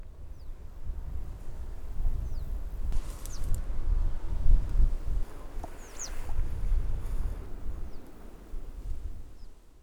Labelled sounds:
Citrine Wagtail (Motacilla citreola)
- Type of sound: flight call
- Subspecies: citreola
- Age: juvenile
- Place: Kilnsea, East Riding of Yorkshire, England, United Kingdom
- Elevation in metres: 0
- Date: 2022-09-01 09:00
- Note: Bird present since yesterday. Flighty along wet ditch behind Chalky Point, Kilnsea adjacent to River Humber. Gave several short quiet calls, a few 'clipped' rasping type calls and at least one 'more expected or typical' rasping flight call